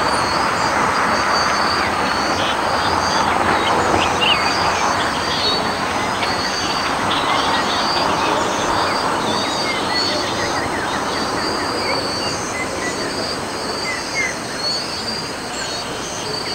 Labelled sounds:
Snowy-crowned Robin-Chat (Cossypha niveicapilla)
- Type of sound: song
- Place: Hotel Mondial, Bamenda, Cameroon
- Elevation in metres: 1300
- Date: 2012-03-02
- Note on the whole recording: In the gulley behind the hotel